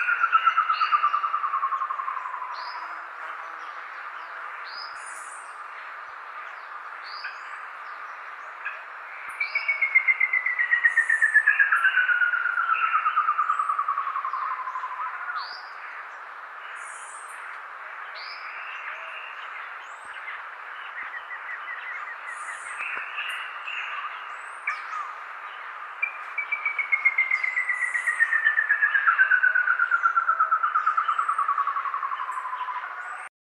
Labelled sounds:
Slaty Bristlefront (Merulaxis ater)
- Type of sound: song